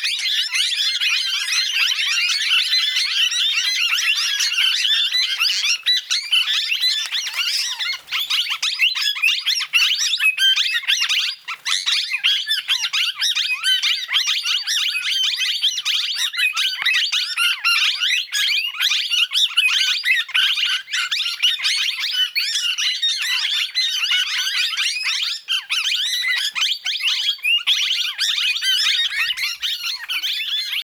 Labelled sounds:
Plum-headed Parakeet (Psittacula cyanocephala)
- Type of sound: call